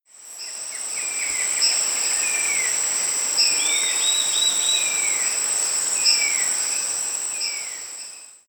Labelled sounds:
Glossy-backed Becard (Pachyramphus surinamus)
- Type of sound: call
- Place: Route forestière du placer Tibourou, Roura, French Guiana
- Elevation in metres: 80
- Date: 2020-02-27 15:00